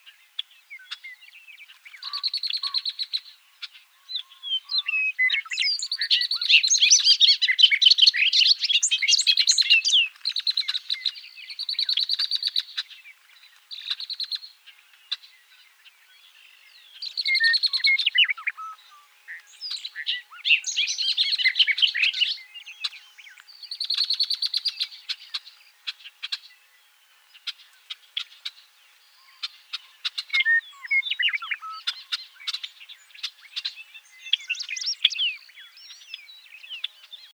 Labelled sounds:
Bobolink (Dolichonyx oryzivorus)
- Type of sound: song